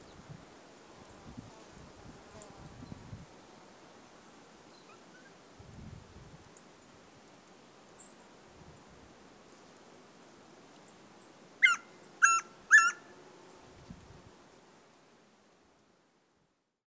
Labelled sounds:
Tawny Antpitta (Grallaria quitensis)
- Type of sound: song